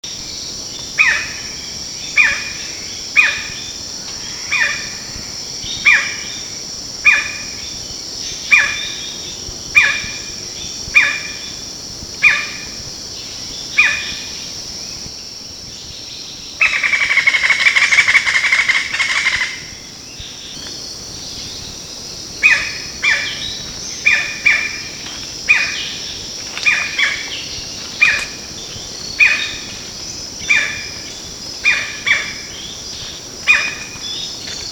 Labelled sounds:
White-bellied Woodpecker (Dryocopus javensis)
- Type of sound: call
- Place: Pasoh Forest Reserve, Negeri Sembilan, Malaysia
- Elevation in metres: 90
- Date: 1984-08-04 17:40